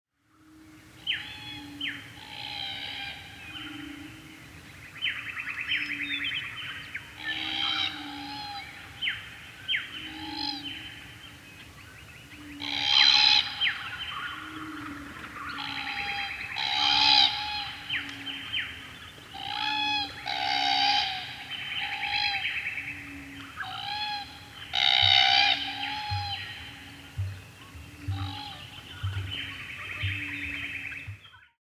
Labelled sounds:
Glossy Black Cockatoo (Calyptorhynchus lathami)
- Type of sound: call
- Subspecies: lathami
- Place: The Pilliga, New South Wales, Australia
- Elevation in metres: 320
- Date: 2020-06-27 06:30